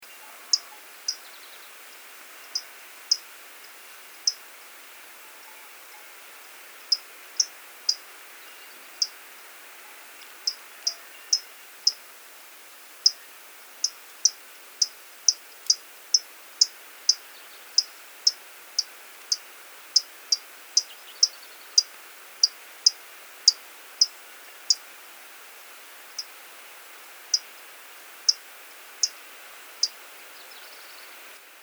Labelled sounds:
Yellow-streaked Warbler (Phylloscopus armandii)
- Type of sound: call
- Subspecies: armandii
- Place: Lingangshan, Beijing, Beijing Shi, China
- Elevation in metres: 1650
- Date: 2016-05-21 06:05